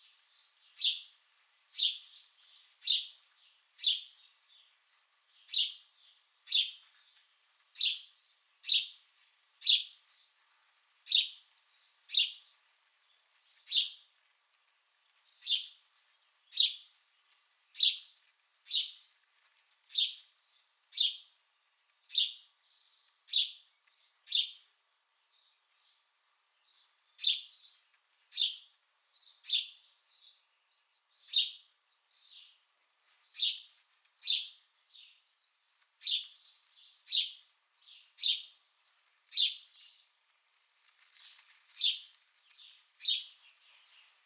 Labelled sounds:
House Sparrow (Passer domesticus)
- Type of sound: song
- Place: Prieuré de Marcevol, Pyrénées-Orientales, Occitanie, France
- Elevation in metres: 550
- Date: 2021-06-10 06:32